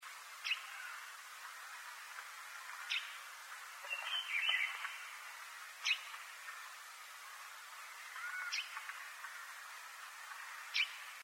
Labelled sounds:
Red Tanager (Piranga flava)
- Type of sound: call
- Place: Tariquia, El Cajón, Tarija, Bolivia
- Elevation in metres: 725
- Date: 2004-09-08 10:20